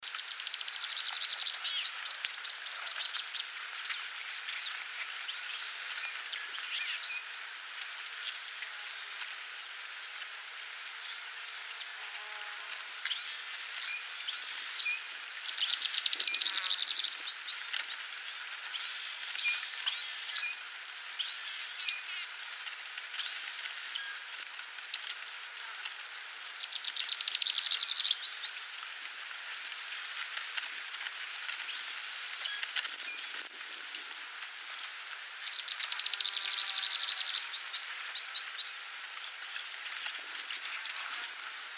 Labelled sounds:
Greenish Yellow Finch (Sicalis olivascens)
- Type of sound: song
- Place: ca 8 km E Cieneguilla Valley, Lima dept., Peru
- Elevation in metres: 2400
- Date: 2009-05-23 12:10
- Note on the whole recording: Natural song of a bird perched in arid scrub and rock on fairly steep slope